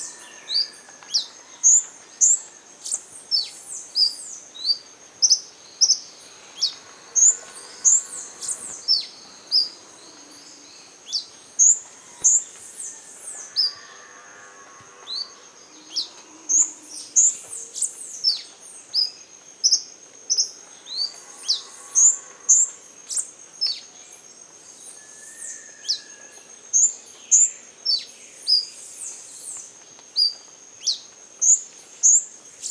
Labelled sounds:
Scaly-breasted Hummingbird (Phaeochroa cuvierii)
- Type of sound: song
- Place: La Virgen, Sarapiqui, Heredia Province, Costa Rica
- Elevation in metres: 190
- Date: 2024-02-05 06:30